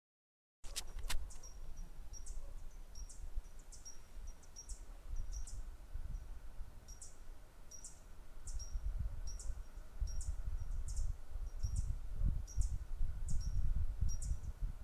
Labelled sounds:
Lesser Violetear (Colibri cyanotus)
- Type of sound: song
- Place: San Sebastián de La Castellana, municipio El Retiro, departamento de Antioquia, Colombia
- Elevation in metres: 2800
- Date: 2013-10-20 09:44